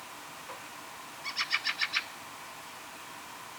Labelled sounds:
Fieldfare (Turdus pilaris)
- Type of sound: nocturnal flight call
- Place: Skanörs södra stadspark, Vellinge Municipality, Skåne län, Sweden
- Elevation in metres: 0
- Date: 2020-10-12 02:16